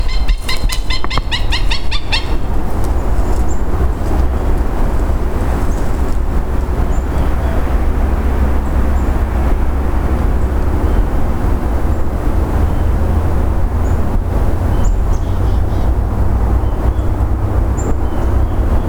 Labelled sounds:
Cooper's Hawk (Accipiter cooperii)
- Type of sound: alarm call, begging call, call, Squeals, Bark series
- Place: Delta County Airport (near Escanaba), Delta County, Michigan, United States
- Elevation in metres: 180
- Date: 2023-08-07 07:30